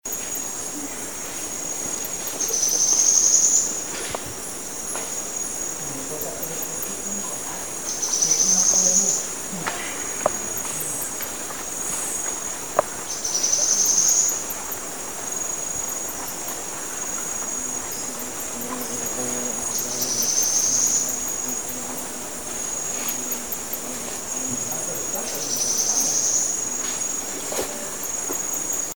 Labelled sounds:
Plain Xenops (Xenops minutus)
- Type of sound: song
- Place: Esmeraldas: Tesoro Escondido, Ecuador
- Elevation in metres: 240
- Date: 2021-02-16 12:32